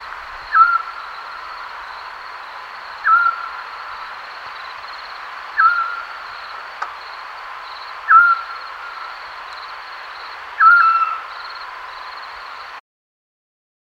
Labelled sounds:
Eurasian Scops Owl (Otus scops)
- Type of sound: song
- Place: Gemeinde Rechnitz (near Rechnitz), Oberwart, Burgenland, Austria
- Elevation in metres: 300
- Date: 2015-06-01 01:30